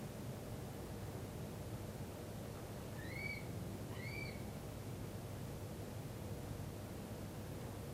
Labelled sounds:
Little Grebe (Tachybaptus ruficollis)
- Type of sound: flight call
- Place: Dalfsen, Pleijendal (near Dalfsen), Dalfsen, Overijssel, Netherlands
- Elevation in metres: 10
- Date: 2020-05-07 02:19
- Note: I can´t´t find any matching samples for this Nocmig recording. Could it be a Water Rail ?